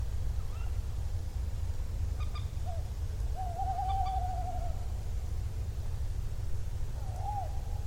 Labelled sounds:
Common Moorhen (Gallinula chloropus)
- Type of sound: nocturnal flight call
- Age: adult
- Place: Pléhédel, Côtes-d'Armor, Bretagne, France
- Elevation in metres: 90
- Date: 2020-05-27 01:00